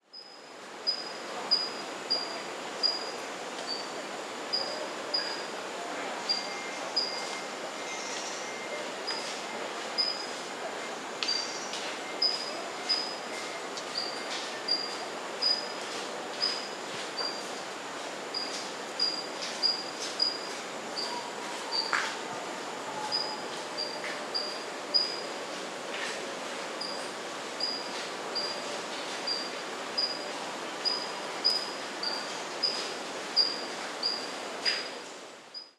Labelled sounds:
Sakhalin Leaf Warbler (Phylloscopus borealoides)
- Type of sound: call
- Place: Macritchie Petai Trail (near Singapore), Singapore
- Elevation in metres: 10
- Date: 2022-11-30 10:18